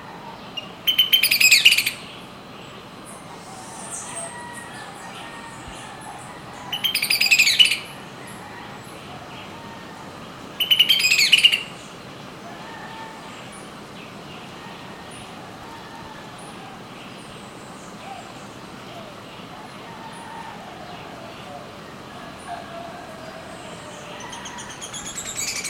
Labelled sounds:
Loggerhead Kingbird (Tyrannus caudifasciatus)
- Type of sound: dawn song